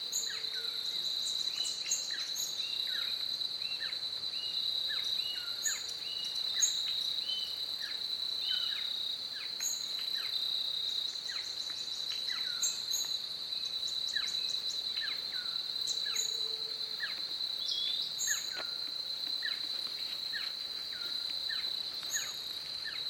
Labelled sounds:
Streaked Xenops (Xenops rutilans)
- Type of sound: song
- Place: Taquaral de Goiás, Taquaral de Goiás, Goiás, Brazil
- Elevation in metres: 750
- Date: 2023-05-12 7:56
- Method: in the hand